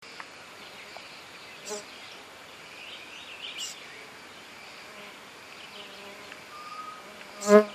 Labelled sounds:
Red-legged Honeycreeper (Cyanerpes cyaneus)
- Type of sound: call
- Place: Porto Estrela, Mato Grosso, Brazil
- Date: 2017-09-08 19:30